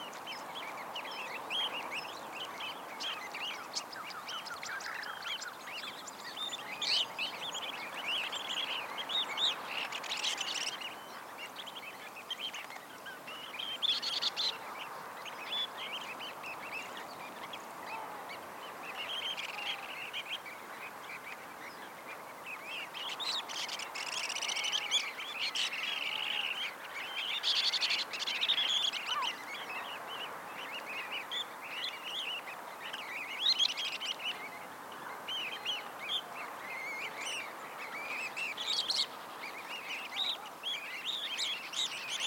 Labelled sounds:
Dunlin (Calidris alpina)
- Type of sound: call